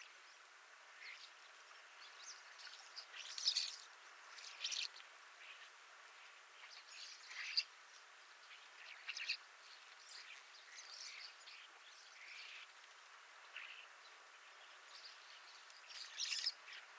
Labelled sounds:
Common Starling (Sturnus vulgaris)